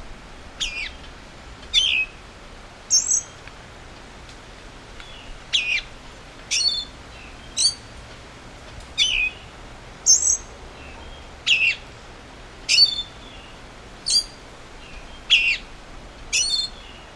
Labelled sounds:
Red-legged Thrush (Turdus plumbeus)
- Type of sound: song